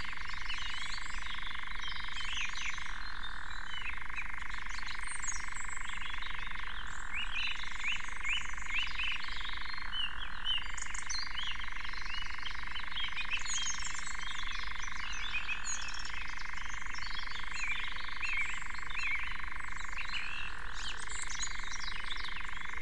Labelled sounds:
European Nightjar (Caprimulgus europaeus)